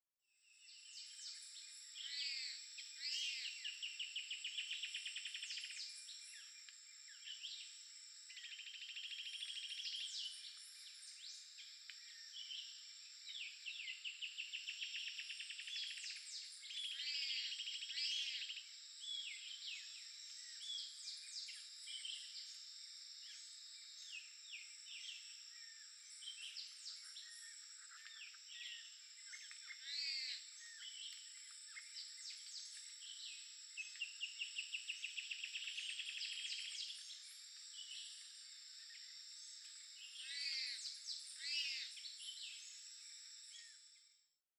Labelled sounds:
Zimmer's Flatbill (Tolmomyias assimilis)
- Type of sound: call
- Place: Montagne de Kaw - Roura, French Guiana
- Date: 2010-06-26 08:52
- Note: In a flock of mixed birds